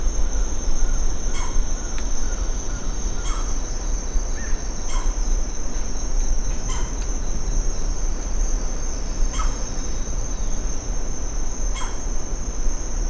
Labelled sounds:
Stresemann's Bristlefront (Merulaxis stresemanni)
- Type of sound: call
- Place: Macarani, Bahia, Brazil
- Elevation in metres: 320
- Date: 2016-10-01 17:30